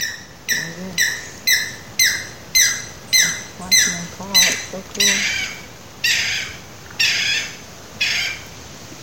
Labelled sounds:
Rufous-necked Wood Rail (Aramides axillaris)
- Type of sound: call
- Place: Guanaja, Road to North-East Bight, Honduras
- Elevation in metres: 5
- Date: 2016-12-30 10:30
- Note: Some voices present in the recording